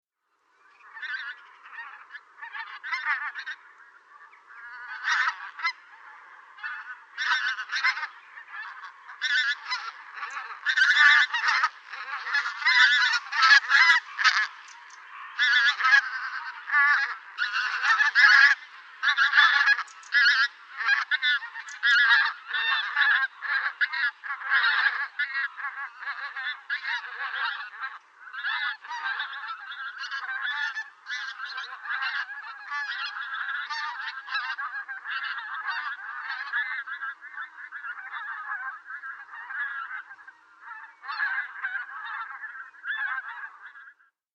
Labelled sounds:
Pink-footed Goose (Anser brachyrhynchus)
- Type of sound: call
- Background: (Achtergrond: Winterkoning)
- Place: Achterhaven Zeebrugge, West-Vlaanderen, Belgium
- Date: 2007-11-04 11:10
- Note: Large flock, part of massive arrival of about 6000 birds